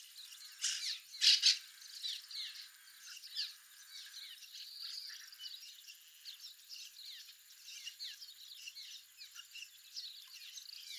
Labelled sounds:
American Cliff Swallow (Petrochelidon pyrrhonota)
- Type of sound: alarm call, flight call
- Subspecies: melanogaster
- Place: Salina, Sinaloa, Mexico
- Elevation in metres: 0
- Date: 2020-06-27 07:30